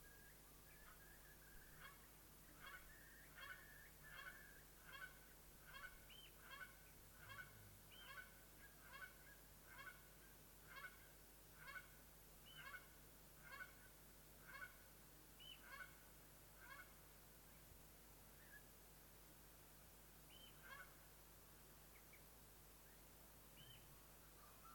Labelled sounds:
Canada Goose (Branta canadensis)
- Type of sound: call
- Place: Rùm, Highland Council, Scotland, United Kingdom
- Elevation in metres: 10
- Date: 2021-04-25 23:23